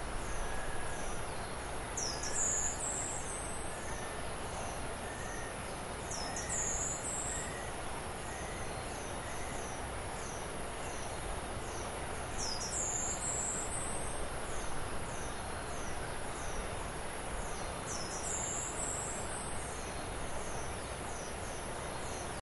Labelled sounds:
Orange-billed Sparrow (Arremon aurantiirostris)
- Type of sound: song